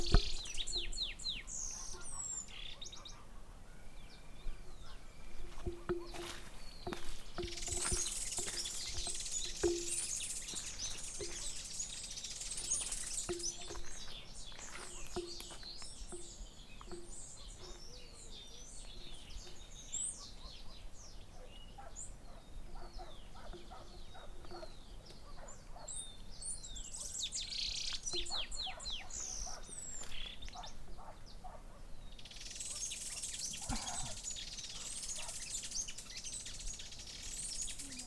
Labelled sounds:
Superciliaried Hemispingus (Thlypopsis superciliaris)
- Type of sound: song
- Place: Vereda Fraylejonal, La Calera, Cundinamarca, Colombia
- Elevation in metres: 3100
- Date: 2016-08-01 08:00
- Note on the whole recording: Same pair as XC342273